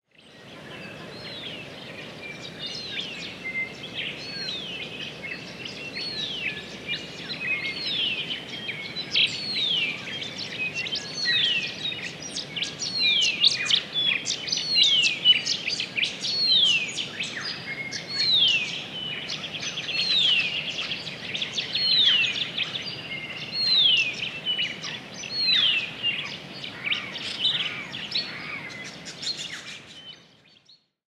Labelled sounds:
Horsfield's Bronze Cuckoo (Chrysococcyx basalis)
- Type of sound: song
- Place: Murrawombie, Bogan Shire Council, New South Wales, Australia
- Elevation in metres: 160
- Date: 2020-09-01 07:00